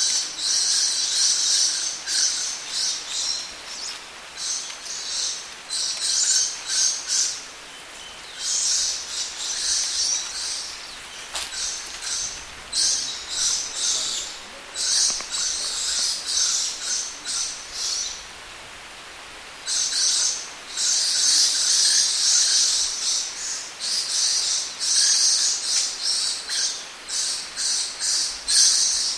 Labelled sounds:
Olive-headed Lorikeet (Trichoglossus euteles)
- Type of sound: call